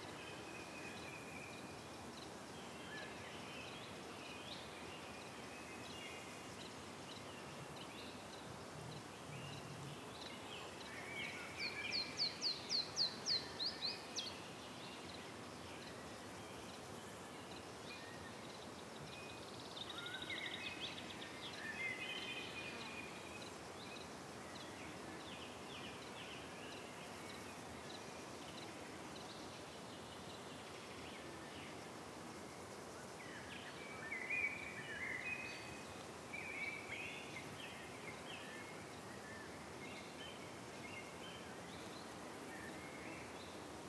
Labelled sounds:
Common Chiffchaff (Phylloscopus collybita)